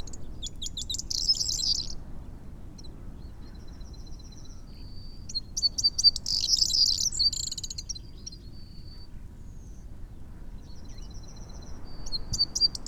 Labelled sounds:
Corn Bunting (Emberiza calandra)